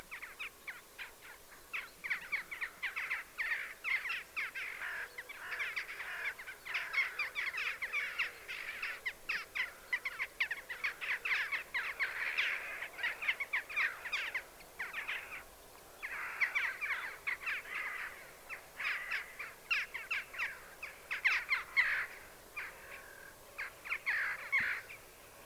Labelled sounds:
Western Jackdaw (Coloeus monedula)
- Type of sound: flight call
- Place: Philippeville, Namur, Wallonie, Belgium
- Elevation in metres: 280
- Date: 2020-09-06 09:00
- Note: A flock of 25 birds in flight. Telinga + Mixpre 3, +10dB, HP Filter 1000Hz, -6dB